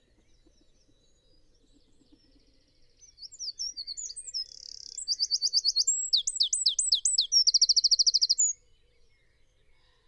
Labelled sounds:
Eurasian Wren (Troglodytes troglodytes)
- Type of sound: song